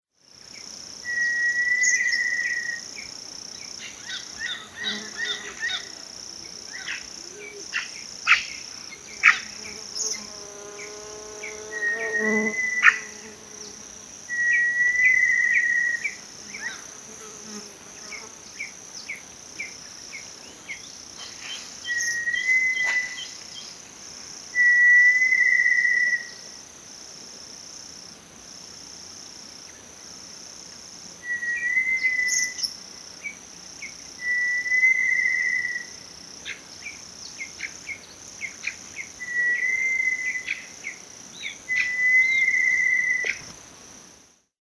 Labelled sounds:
Little Tinamou (Crypturellus soui)
- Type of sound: song
- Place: Zanderij, Zuid-Para, Para, Suriname
- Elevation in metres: 30
- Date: 2021-04-05 07:00